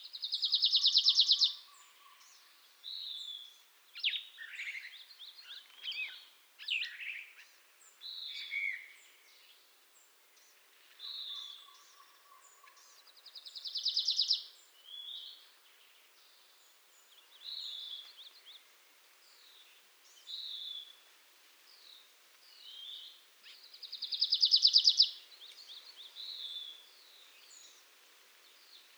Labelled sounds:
Grace's Warbler (Setophaga graciae)